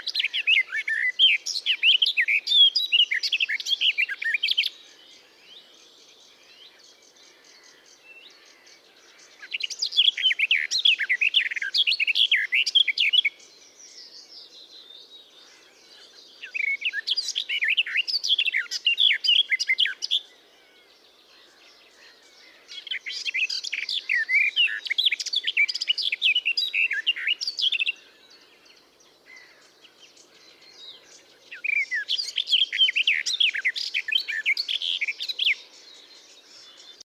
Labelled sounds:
Garden Warbler (Sylvia borin)
- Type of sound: song